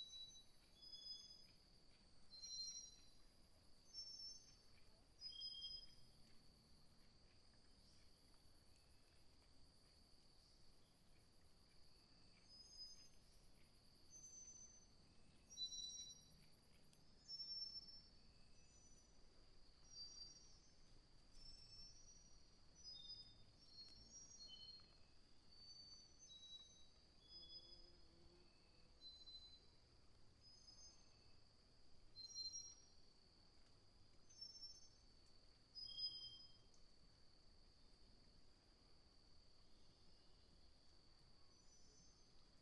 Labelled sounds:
Andean Solitaire (Myadestes ralloides)
- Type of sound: song